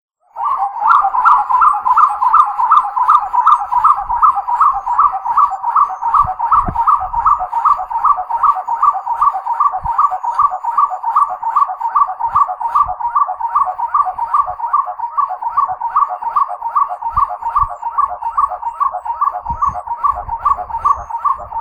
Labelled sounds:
Spot-winged Wood Quail (Odontophorus capueira)
- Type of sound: song
- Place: Gália, São Paulo, Brazil
- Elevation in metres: 700
- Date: 2015-04-21 18:30